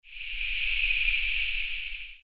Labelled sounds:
Salinas Monjita (Neoxolmis salinarum)
- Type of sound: song
- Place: San Jose de las Salinas, Cordoba, Argentina
- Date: 2003-06-16